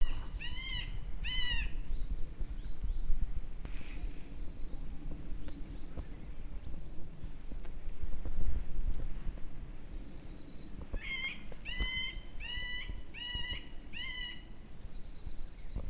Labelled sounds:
Middle Spotted Woodpecker (Dendrocoptes medius)
- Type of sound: call
- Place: Region Hannover (near Uetze), Niedersachsen, Germany
- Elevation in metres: 50
- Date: 2021-01-16 11:55